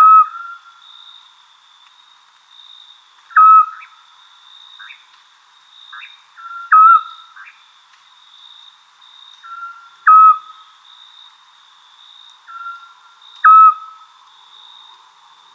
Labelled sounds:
Eurasian Scops Owl (Otus scops)
- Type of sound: song